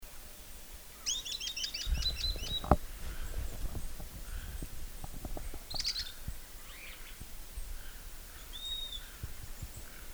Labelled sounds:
Southern Beardless Tyrannulet (Camptostoma obsoletum)
- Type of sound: call, song
- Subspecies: obsoletum
- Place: Selvíria, Mato Grosso do Sul, Brazil
- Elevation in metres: 360
- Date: 2012-07-02 06:30
- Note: FNJV 29978 - Casa da Floresta